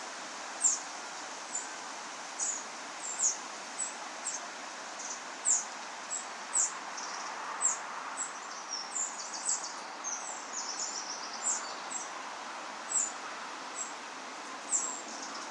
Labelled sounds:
Eurasian Wren (Troglodytes troglodytes)